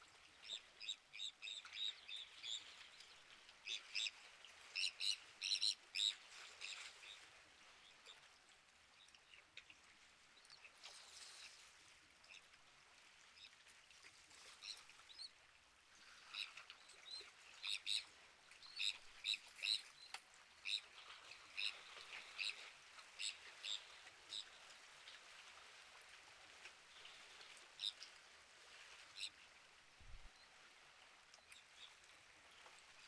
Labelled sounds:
Sandwich Tern (Thalasseus sandvicensis)
- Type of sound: call